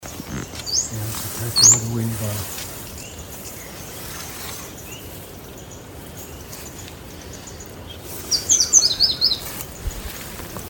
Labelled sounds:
Grey-cheeked Warbler (Phylloscopus poliogenys)
- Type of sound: alarm call, song
- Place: Panbang, Samdrup Jongkhar, Bhutan
- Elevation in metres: 280
- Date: 2019-04-01 07:00